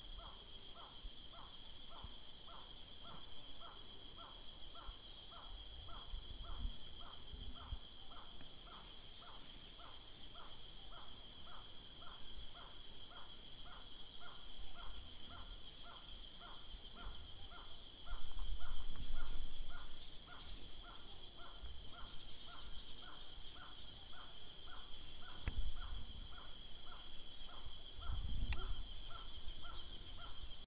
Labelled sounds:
White-throated Toucanet (Aulacorhynchus albivitta)
- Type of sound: call